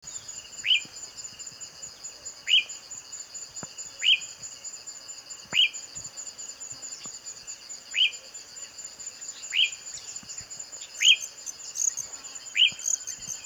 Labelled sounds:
Miombo Wren-Warbler (Calamonastes undosus)
- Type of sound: song
- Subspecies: undosus
- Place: Gwassi Hills (eastern foothills), Nyanza, Kenya
- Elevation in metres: 1300
- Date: 2020-03-08 08:30